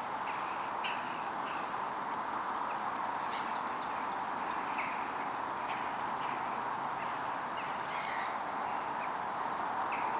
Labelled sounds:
Black-headed Gull (Chroicocephalus ridibundus)